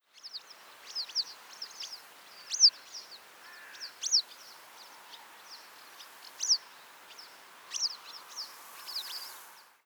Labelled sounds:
Western Yellow Wagtail (Motacilla flava)
- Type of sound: flight call
- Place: Mustvee, Mustvee Rural Municipality, Jõgeva maakond, Estonia
- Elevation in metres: 40
- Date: 2021-08-22 06:00